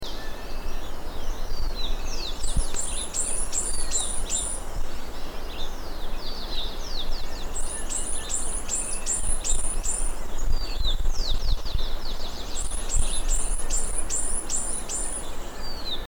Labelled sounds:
Fawn-breasted Tanager (Pipraeidea melanonota)
- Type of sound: song
- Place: Pillahuata, Manu Road, Peru
- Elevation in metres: 2550
- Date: 2004-12-22 5:15